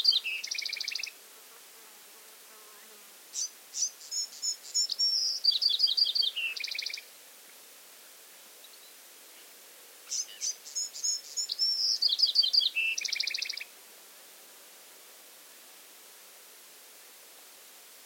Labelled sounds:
Bewick's Wren (Thryomanes bewickii)